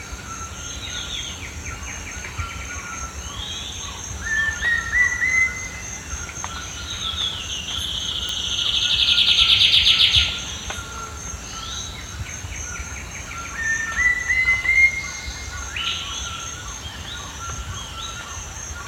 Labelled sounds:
Ringed Woodpecker (Celeus torquatus)
- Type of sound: song